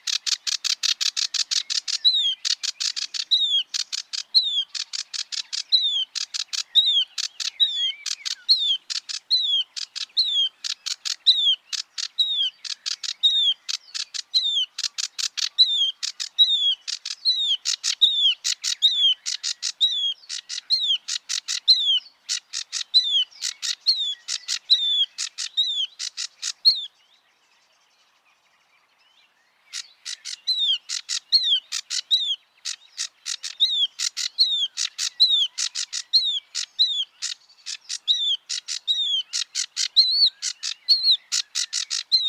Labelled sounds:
Sedge Warbler (Acrocephalus schoenobaenus)
- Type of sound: song